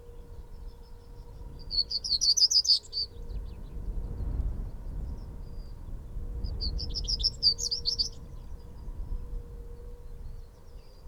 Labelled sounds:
Yellowhammer (Emberiza citrinella)
- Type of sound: song
- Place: Ryedale (near West Lutton), North Yorkshire, England, United Kingdom
- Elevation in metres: 100
- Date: 2015-02-20 07:45